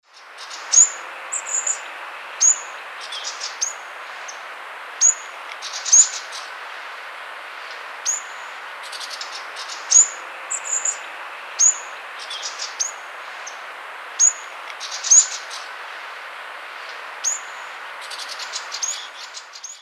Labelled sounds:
Yellow-browed Tit (Sylviparus modestus)
- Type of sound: song
- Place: Menchunna, Bhutan
- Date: 2003-08-30